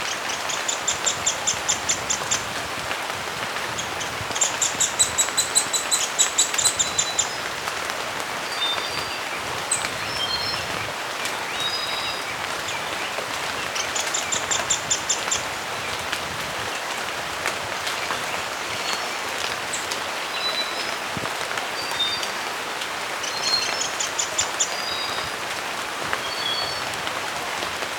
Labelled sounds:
Flavescent Flycatcher (Myiophobus flavicans)
- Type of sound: call
- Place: Ulcumano Ecolodge Area, Peru
- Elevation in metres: 2200
- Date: 2014-07-08 08:00